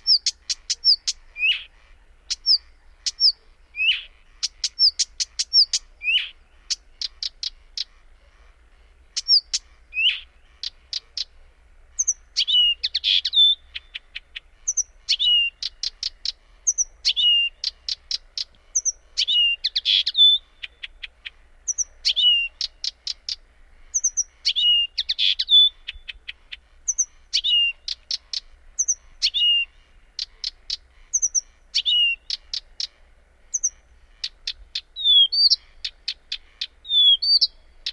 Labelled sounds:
Blyth's Reed Warbler (Acrocephalus dumetorum)
- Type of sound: song